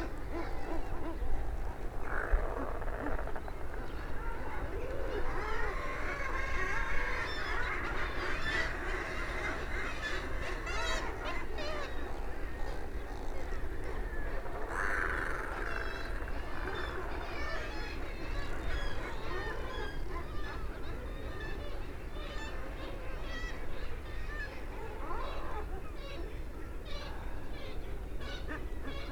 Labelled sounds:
Razorbill (Alca torda)
- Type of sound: call